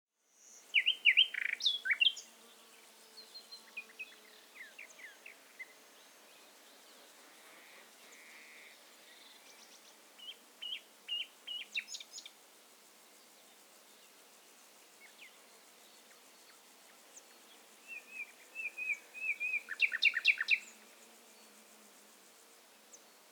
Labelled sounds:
Common Nightingale (Luscinia megarhynchos)
- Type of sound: song
- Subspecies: africana
- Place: Darkesh, Maneh Va Samalqan, North Khorasan Province, Iran
- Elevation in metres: 1200
- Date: 2022-04-29 10:25